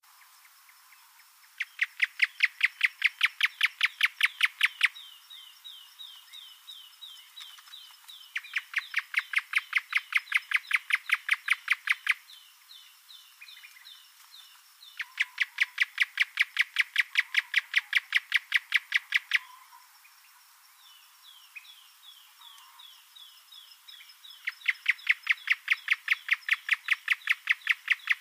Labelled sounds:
Serra Antwren (Formicivora serrana)
- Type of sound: song
- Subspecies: interposita
- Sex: male
- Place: Carmo road, Rio de Janeiro, Brazil
- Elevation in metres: 320
- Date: 2015-09-03 10:00